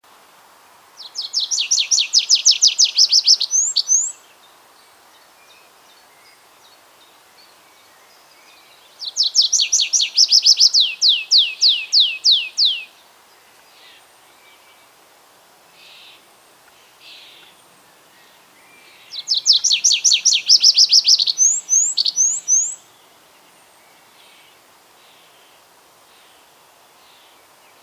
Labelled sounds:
Tree Pipit (Anthus trivialis)
- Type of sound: song
- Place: D, NW, GL, Wahner Heide, Geisterbusch, Germany
- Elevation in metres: 70
- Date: 2020-05-19 10:37